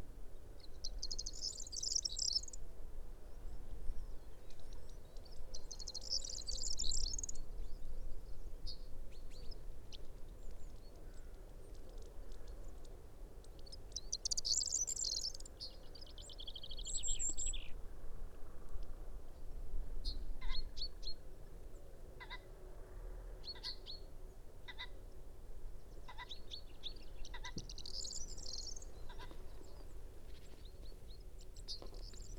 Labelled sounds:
Corn Bunting (Emberiza calandra)